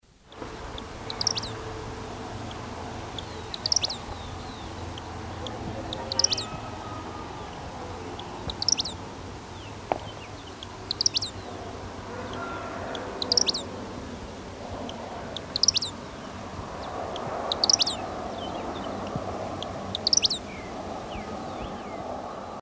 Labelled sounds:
Spot-billed Ground Tyrant (Muscisaxicola maculirostris)
- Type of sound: song
- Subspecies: niceforoi
- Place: Finca El Emporio (represa), Villa de Leyva, Boyaca, Colombia
- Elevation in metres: 2150
- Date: 2000-05-20 06:30
- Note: Display in flight